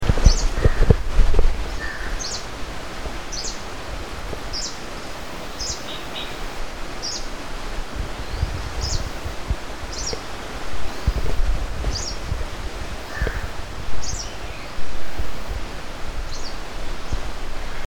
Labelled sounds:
Greenish Warbler (Phylloscopus trochiloides)
- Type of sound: call
- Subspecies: viridanus
- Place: Munnar, Kerala, India
- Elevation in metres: 1500
- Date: 2010-01-14